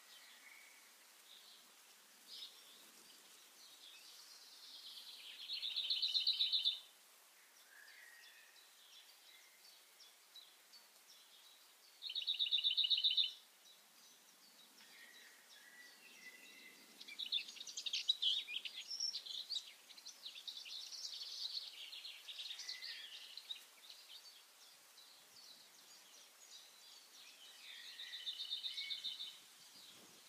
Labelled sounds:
Lesser Whitethroat (Curruca curruca)
- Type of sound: song